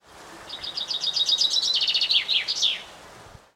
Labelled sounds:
Common Chaffinch (Fringilla coelebs)
- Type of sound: song
- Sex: male
- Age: adult
- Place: Fontvieille, Bouches-du-Rhône, Provence-Alpes-Côte d'Azur, France
- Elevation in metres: 20
- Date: 2020-06-21 09:00